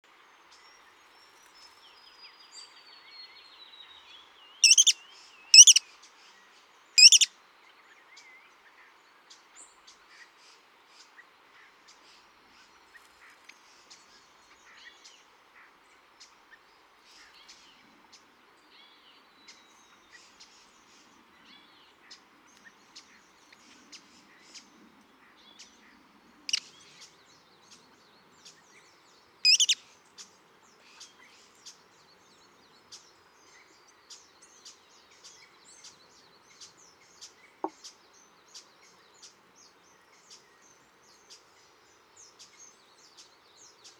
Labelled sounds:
Serra do Mar Tyrannulet (Phylloscartes difficilis)
- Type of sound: song
- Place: Road to Pedra do Baú, Campos do Jordão, SP, Brazil
- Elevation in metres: 1700
- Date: 2002-04-03 06:33
- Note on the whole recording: montane forest edge - same bird as in XC283237, XC325918 and XC81651